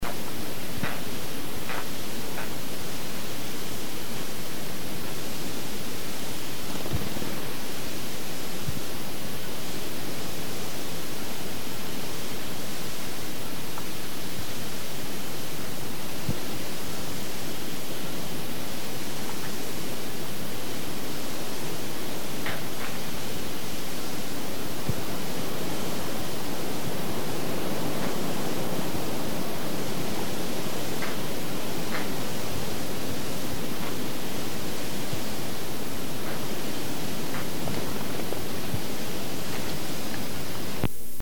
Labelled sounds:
Scarlet-banded Barbet (Capito wallacei)
- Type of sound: call
- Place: Cerro de Cinco Puntos, Loreto dept., Peru
- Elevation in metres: 1360
- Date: 1996-07-15 15:20
- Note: Natural calls between pair about 5-7 m up in cloud forest